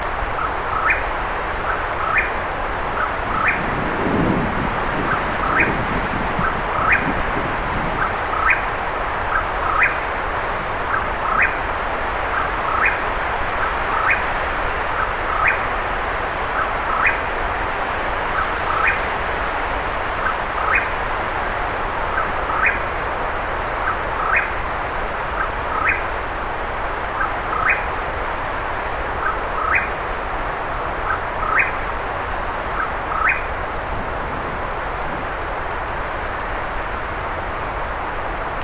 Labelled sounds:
Mexican Whip-poor-will (Antrostomus arizonae)
- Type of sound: song
- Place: Green Canyon, San Bernardino National Forest (near Big Bear), San Bernardino County, California, United States
- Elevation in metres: 2300
- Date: 2013-05-21 21:28